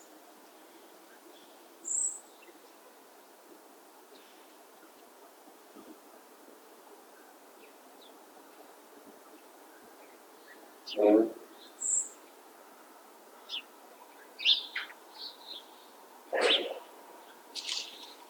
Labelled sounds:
Common Blackbird (Turdus merula)
- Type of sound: call